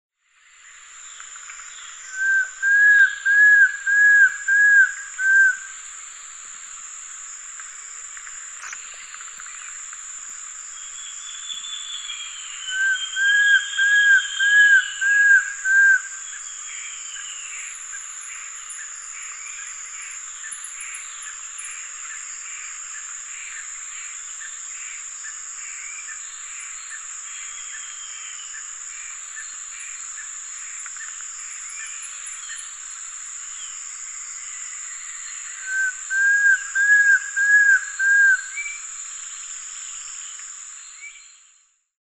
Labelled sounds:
Fasciated Antshrike (Cymbilaimus lineatus)
- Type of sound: song
- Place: Lower Rio Caura area, Bolivar, Venezuela
- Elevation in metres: 50
- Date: 1997-03-24 10:00
- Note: ID certainty 100%. (Archiv. tape 57 side A track 10 seq. A)